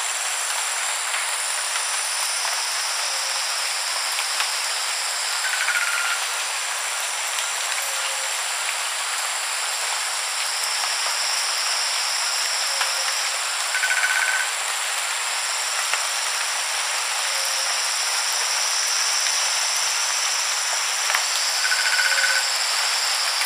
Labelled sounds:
Sunbittern (Eurypyga helias)
- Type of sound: call